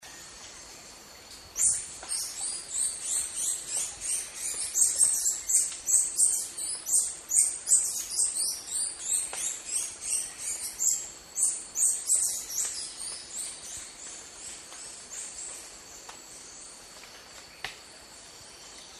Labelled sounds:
White-tipped Sicklebill (Eutoxeres aquila)
- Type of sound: song
- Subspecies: aquila
- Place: Sector Colibrí, Cordillera del Cóndor (Zamora Chinchipe), Ecuador
- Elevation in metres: 1400
- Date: 2012-11-16 06:00
- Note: Perchado dos metros al frente de mí sobre una Heliconia